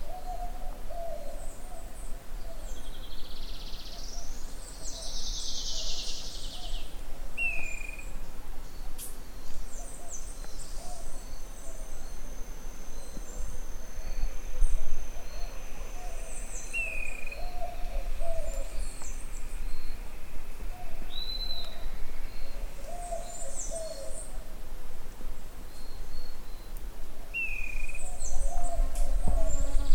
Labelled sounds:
Lesser Antillean Pewee (Contopus latirostris)
- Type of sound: call